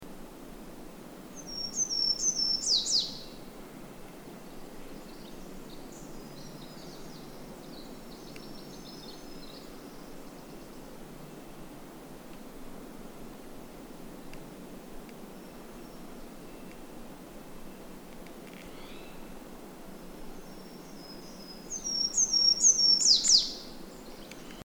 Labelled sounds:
Townsend's Warbler (Setophaga townsendi)
- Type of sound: song
- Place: Broom Hill, Sooke, Vancouver Island, BC, Canada
- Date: 2013-04-25 12:18